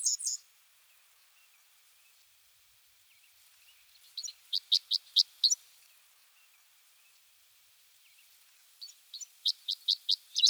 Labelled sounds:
Dickcissel (Spiza americana)
- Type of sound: song